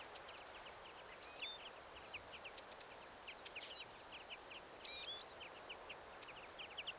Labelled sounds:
Eurasian Siskin (Spinus spinus)
- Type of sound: flight call
- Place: Armorique Natural Regional Park (near Ouessant), Finistère, Bretagne, France
- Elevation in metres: 30
- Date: 2018-11-02 09:00